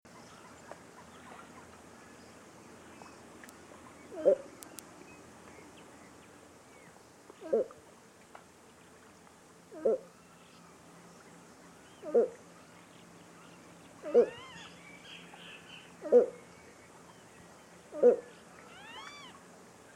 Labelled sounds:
Stripe-backed Bittern (Ixobrychus involucris)
- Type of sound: call
- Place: Km 79, Transchaco Hwy. W of Asuncion, Paraguay
- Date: 1990-08-19 14:35
- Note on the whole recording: score for ook---ook---ook, also growl after 45 s. Spotted Rail was also present but apparently silent). See: Behrstock, R.A. 1996. Voices of Stripe-backed Bittern Ixobrychus involucris, Least Bittern I. exilis, and Zigzag Heron Zebrilus undulatus, with notes on distribution. Cotinga 5: 55-61